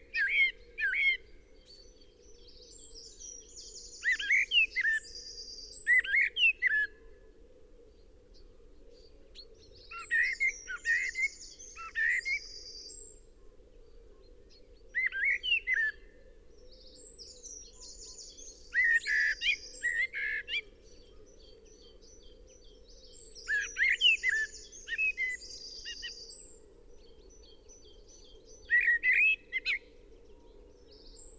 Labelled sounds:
Common Blackbird (Turdus merula)
- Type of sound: song